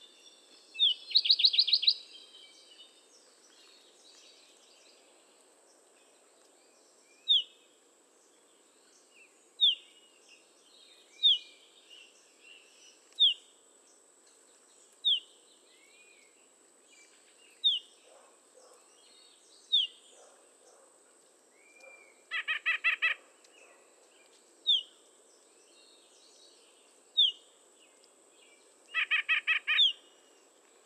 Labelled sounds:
Olive Warbler (Peucedramus taeniatus)